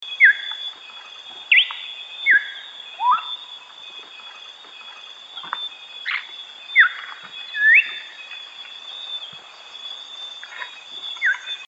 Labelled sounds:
Grey Parrot (Psittacus erithacus)
- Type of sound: call
- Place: Ankasa NR, Ghana
- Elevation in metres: 100
- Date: 2016-04-09